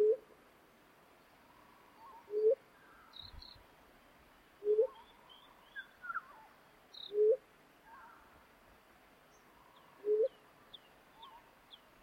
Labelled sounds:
Wetar Ground Dove (Pampusana hoedtii)
- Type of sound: song